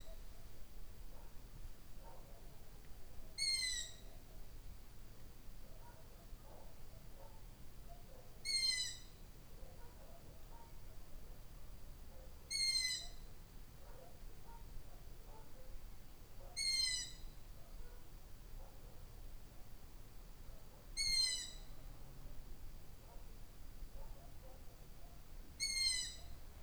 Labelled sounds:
Long-eared Owl (Asio otus)
- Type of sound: begging call
- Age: juvenile
- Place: Quinta da Vinagreira, Angra do Heroísmo, Açores, Portugal
- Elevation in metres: 130
- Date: 2023-07-22 00:06